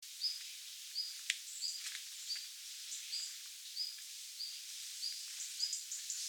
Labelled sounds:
Red-flanked Bluetail (Tarsiger cyanurus)
- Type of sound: call
- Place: Vlieland, Netherlands
- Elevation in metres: 0
- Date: 2013-10-18 13:00
- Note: Vagrant in the Netlerlands